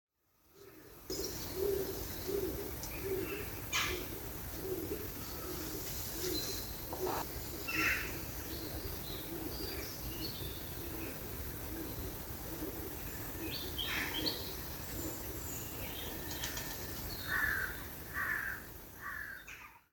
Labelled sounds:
Stock Dove (Columba oenas)
- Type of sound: song
- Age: adult
- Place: Ventnor, Isle of Wight, England, United Kingdom
- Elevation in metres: 80
- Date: 2021-02-21 09:00
- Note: Edited/amplified